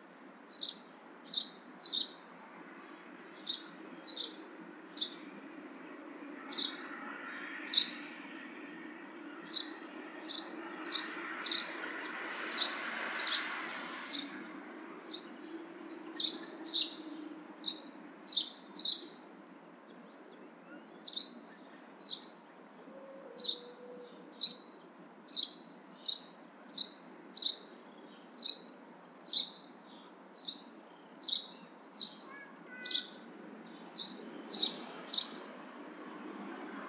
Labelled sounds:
House Sparrow (Passer domesticus)
- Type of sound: call